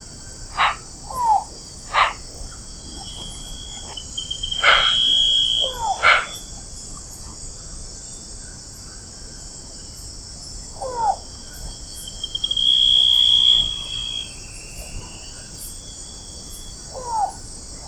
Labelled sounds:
Zigzag Heron (Zebrilus undulatus)
- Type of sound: song
- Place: Napo Wildlife Center, Orellana, Ecuador
- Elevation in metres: 300
- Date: 2011-06-16 18:00